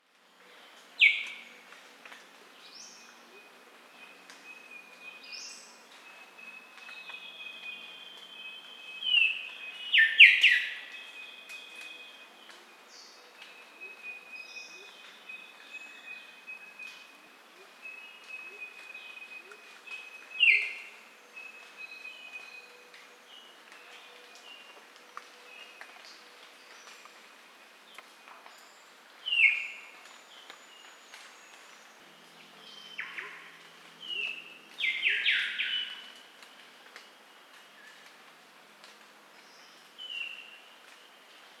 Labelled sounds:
Bower's Shrikethrush (Colluricincla boweri)
- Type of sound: call, song
- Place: Mt Lewis, Atherton Tableland, Qld, Australia
- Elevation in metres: 1000
- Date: 2017-01-19 10:30